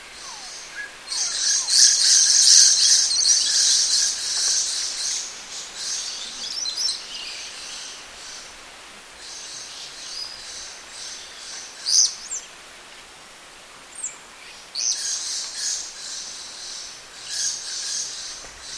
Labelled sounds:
Olive-headed Lorikeet (Trichoglossus euteles)
- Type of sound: call